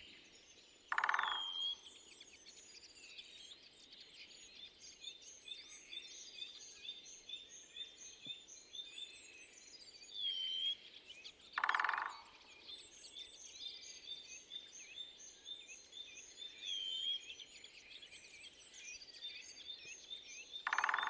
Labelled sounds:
Great Spotted Woodpecker (Dendrocopos major)
- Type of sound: drumming